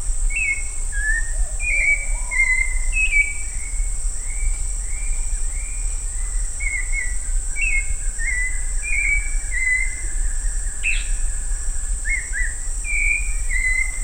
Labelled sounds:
Hauxwell's Thrush (Turdus hauxwelli)
- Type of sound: song